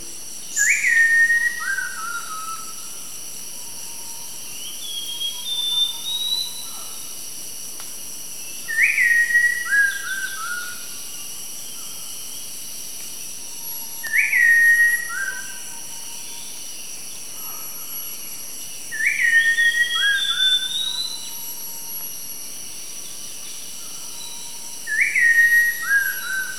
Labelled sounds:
Large Wren-Babbler (Turdinus macrodactylus)
- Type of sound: song
- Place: Sungai Relau, Pahang, Malaysia
- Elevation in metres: 180
- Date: 2011-09-01 07:55